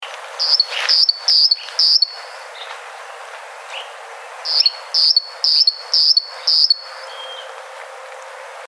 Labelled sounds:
Russet Bush Warbler (Locustella mandelli)
- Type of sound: song
- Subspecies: melanorhyncha
- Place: Emei Feng summit, China
- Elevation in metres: 1500
- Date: 2019-05-18 18:40